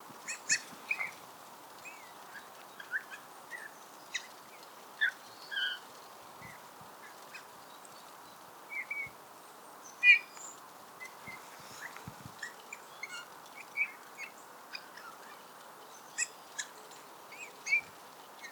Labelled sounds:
Eurasian Bullfinch (Pyrrhula pyrrhula)
- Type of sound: song, subsong
- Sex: male
- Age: adult
- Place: Region Hannover (near Neustadt am Rübenberge), Niedersachsen, Germany
- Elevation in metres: 40
- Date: 2020-02-08 13:02